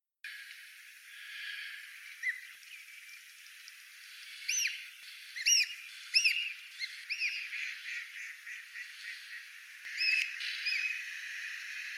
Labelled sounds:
Eurasian Oystercatcher (Haematopus ostralegus)
- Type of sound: call
- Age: adult
- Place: Arrondissement Veurne (near Nieuwpoort), West-Vlaanderen, Vlaams Gewest, Belgium
- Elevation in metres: 0
- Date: 2022-01-12 15:14
- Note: FILMORA : séparé l'audio d'une vidéo. AUDACITY : ôté les intervalles et Filtre passe haut 1500 à 48 dB et 2000 à 12 dB